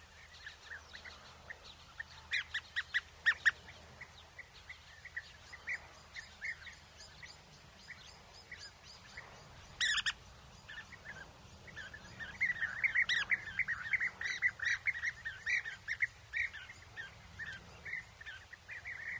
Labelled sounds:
European Bee-eater (Merops apiaster)